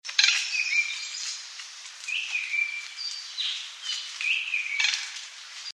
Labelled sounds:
Blue Coua (Coua caerulea)
- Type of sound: call
- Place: Toamasina Province; Andasibe-Mantadia National Park, Mantadia, Madagascar
- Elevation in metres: 970
- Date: 2010-11-16 14:03